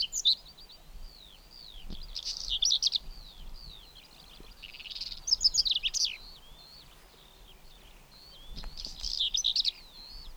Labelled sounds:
Whinchat (Saxicola rubetra)
- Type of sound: song